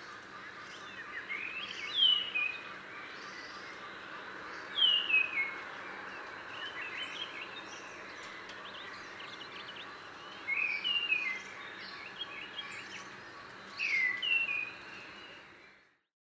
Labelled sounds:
Spotted Ground Thrush (Geokichla guttata)
- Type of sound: song